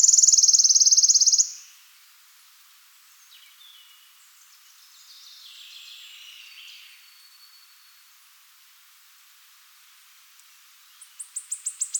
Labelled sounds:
Wood Warbler (Phylloscopus sibilatrix)
- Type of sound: song